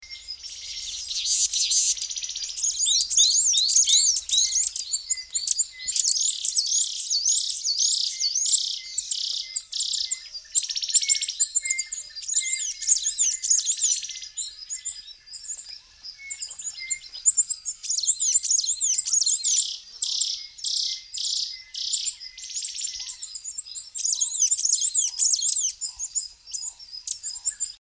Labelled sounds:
Grey Penduline Tit (Anthoscopus caroli)
- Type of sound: call, song
- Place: Mkushi, Mkushi, Central Province, Zambia
- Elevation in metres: 1300
- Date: 2021-12-16 06:12
- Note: Mixed species flock